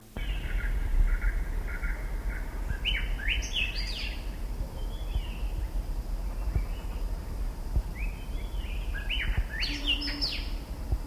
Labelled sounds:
Rufous Limestone Babbler (Gypsophila calcicola)
- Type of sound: song
- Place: (Khao Yai), at the wat (Wat Tumphaphothisat), in Phariburi Province, Thailand
- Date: 1996-06-01
- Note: Previously published on AVoCet as AV5178. Certainty: 100%. ID determined by: not specifically indicated; recordist normally sees birds recorded and indicates if any question; matches XC 20565. Response to playback. GPS: estimate from Google Earth